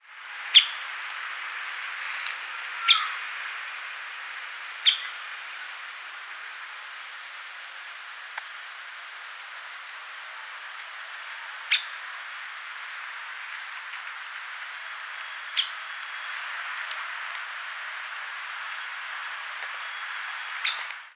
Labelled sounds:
Syrian Woodpecker (Dendrocopos syriacus)
- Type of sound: call
- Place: Shahmirzad, Mahdishahr, Semnan Province, Iran
- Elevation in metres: 2000
- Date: 2019-04-27 17:00